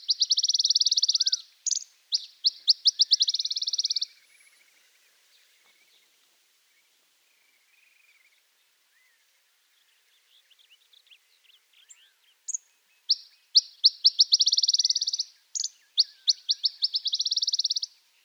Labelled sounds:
Botteri's Sparrow (Peucaea botterii)
- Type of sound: song